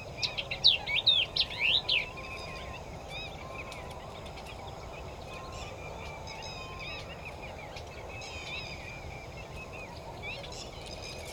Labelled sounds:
Yellow-eyed Babbler (Chrysomma sinense)
- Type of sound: song